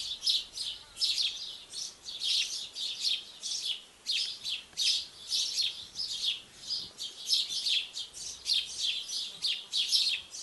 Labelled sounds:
House Sparrow (Passer domesticus)